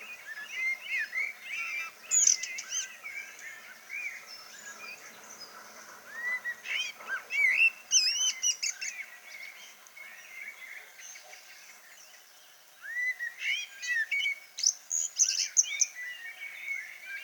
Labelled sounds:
Common Blackbird (Turdus merula)
- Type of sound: song
- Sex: male
- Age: adult
- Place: Coddstown, Wexford, County Wexford, Ireland
- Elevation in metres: 0
- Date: 2024-03-23 19:00
- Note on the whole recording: Several minutes of song at dusk